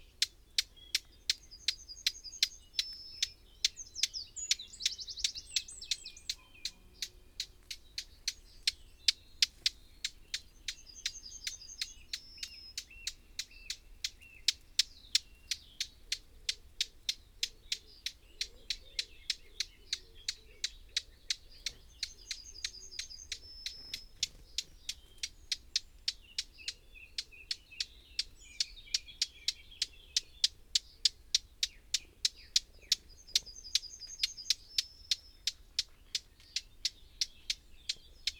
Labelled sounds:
Lesser Whitethroat (Curruca curruca)
- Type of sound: call